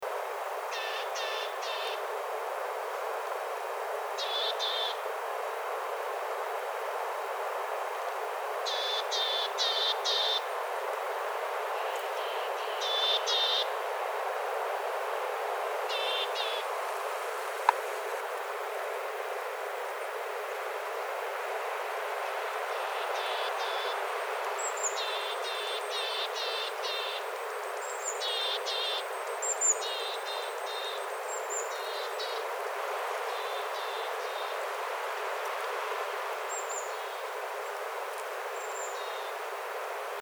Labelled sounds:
Willow Tit (Poecile montanus)
- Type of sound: song
- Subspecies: baicalensis
- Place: Mongonmorit, Tov, Mongolia
- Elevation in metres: 2000
- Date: 2013-05-08 17:00